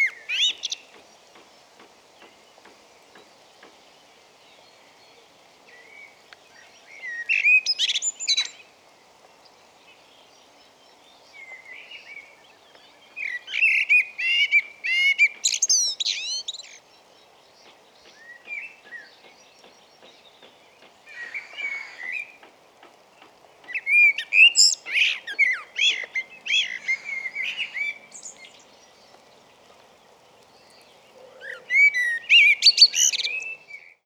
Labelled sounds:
Common Blackbird (Turdus merula)
- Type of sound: song